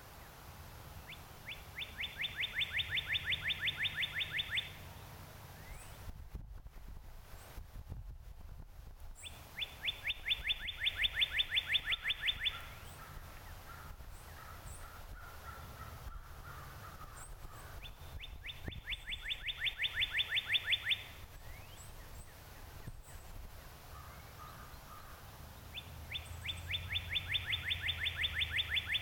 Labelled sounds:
Northern Cardinal (Cardinalis cardinalis)
- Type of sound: song